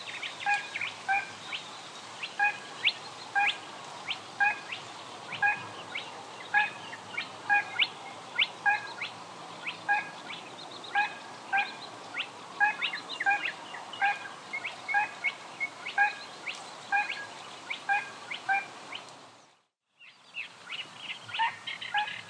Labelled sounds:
Little Crake (Zapornia parva)
- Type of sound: song